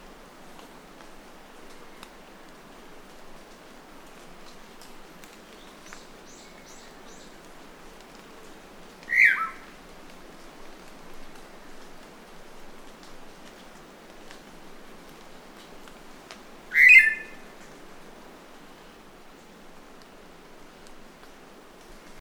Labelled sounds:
Amami Thrush (Zoothera major)
- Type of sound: song